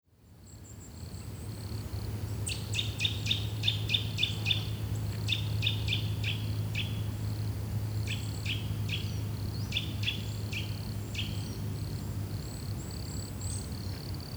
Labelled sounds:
Eurasian Nuthatch (Sitta europaea)
- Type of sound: call
- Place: Naturpark Stromberg-Heuchelberg, Baden-Württemberg, Germany
- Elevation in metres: 420
- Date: 2015-08-06
- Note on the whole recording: Mixed forest, late morning